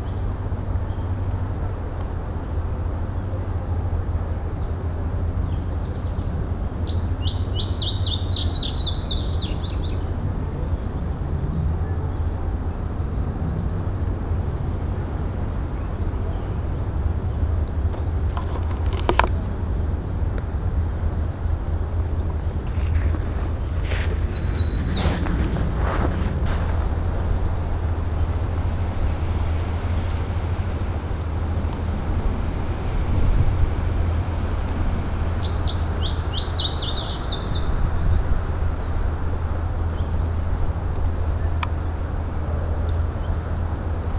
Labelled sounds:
Indigo Bunting (Passerina cyanea)
- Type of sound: song